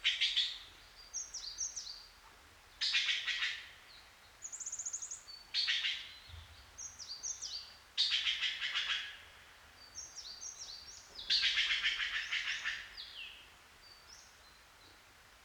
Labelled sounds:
Yellow-billed Blue Magpie (Urocissa flavirostris)
- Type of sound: call